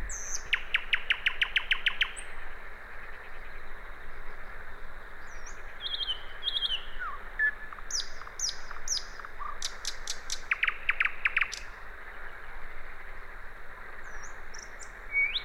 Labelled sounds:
Thrush Nightingale (Luscinia luscinia)
- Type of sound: song